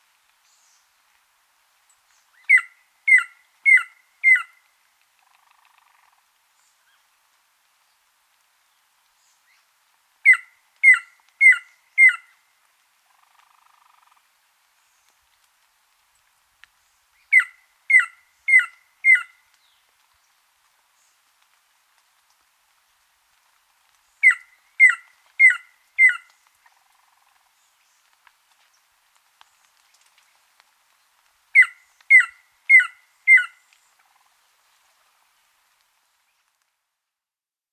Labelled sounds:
Cajamarca Antpitta (Grallaria cajamarcae)